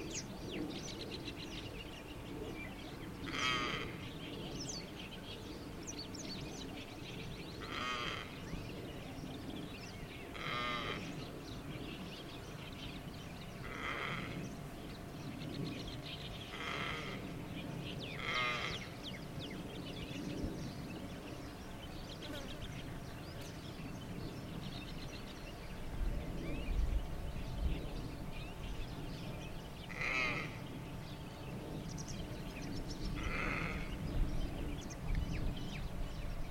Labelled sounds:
Glossy Ibis (Plegadis falcinellus)
- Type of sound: call